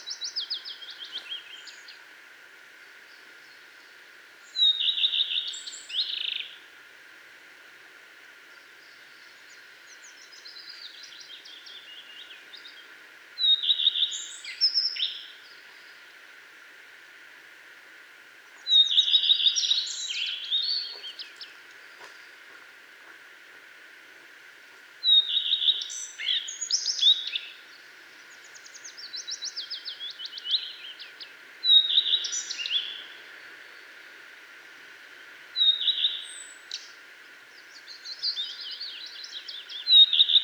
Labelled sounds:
Common Redstart (Phoenicurus phoenicurus)
- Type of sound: song